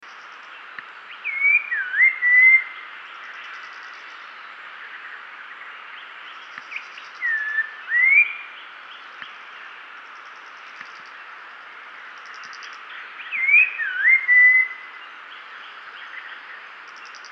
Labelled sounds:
Tanzanian Illadopsis (Illadopsis distans)
- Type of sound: song
- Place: Amani Forest Reserve, Road to Amani from Muheza, Tanga Region, Tanzania
- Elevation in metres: 420
- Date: 2017-10-18 07:35